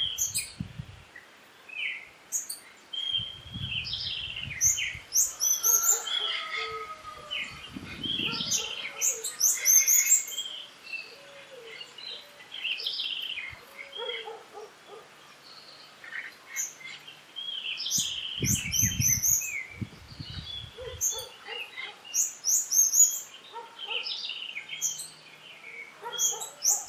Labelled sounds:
Crowned Slaty Flycatcher (Griseotyrannus aurantioatrocristatus)
- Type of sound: song